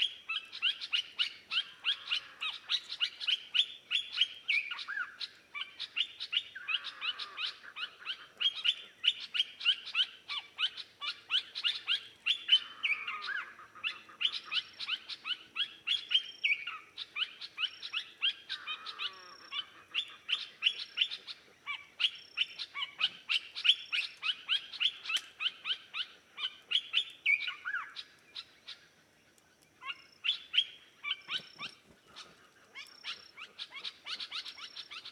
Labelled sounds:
Dark-capped Bulbul (Pycnonotus tricolor)
- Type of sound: call